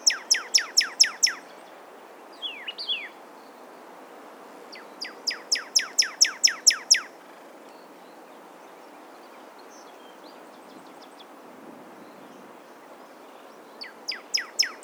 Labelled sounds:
Pyrrhuloxia (Cardinalis sinuatus)
- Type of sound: song